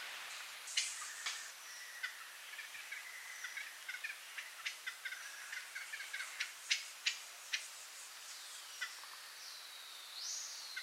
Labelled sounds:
Red-crowned Ant Tanager (Habia rubica)